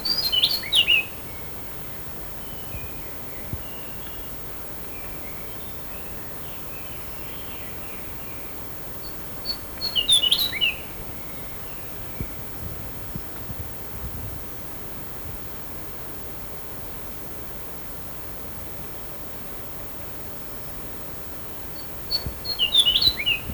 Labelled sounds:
Javan Tesia (Tesia superciliaris)
- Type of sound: song